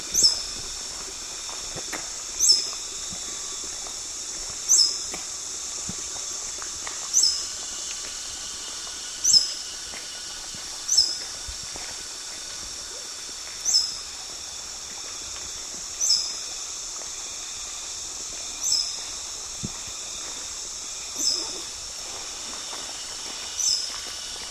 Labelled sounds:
Purple-bearded Bee-eater (Meropogon forsteni)
- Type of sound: song
- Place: Lore Lindu National Park, Sulawesi, Indonesia
- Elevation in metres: 1900
- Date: 2013-09-29 11:30